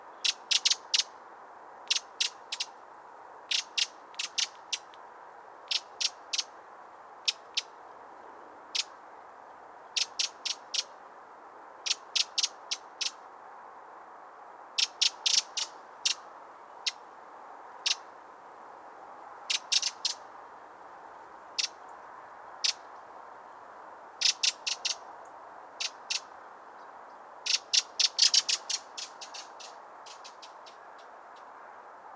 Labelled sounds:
Redwing (Turdus iliacus)
- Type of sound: alarm call
- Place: Hessay, York, England, United Kingdom
- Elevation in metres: 20
- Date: 2023-02-25 17:30
- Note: 'juk juk' call